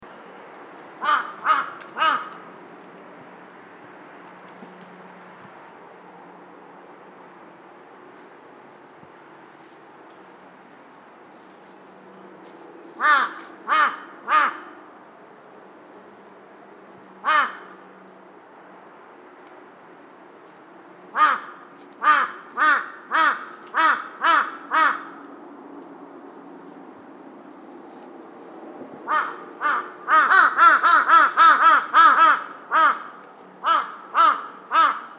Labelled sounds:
Large-billed Crow (Corvus macrorhynchos)
- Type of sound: call
- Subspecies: japonensis
- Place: Lake Furen (site 3) Hokkaido, Japan
- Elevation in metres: 20
- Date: 2013-06-23 18:34